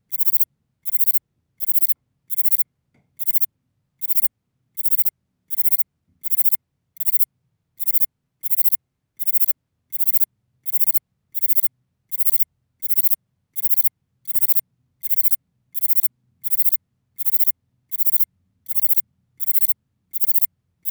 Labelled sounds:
Platycleis intermedia
- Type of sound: calling song